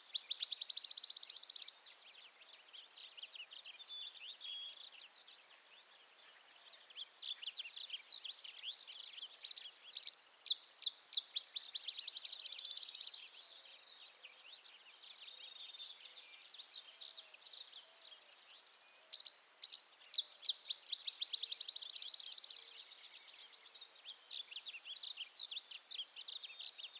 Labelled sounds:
Botteri's Sparrow (Peucaea botterii)
- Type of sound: song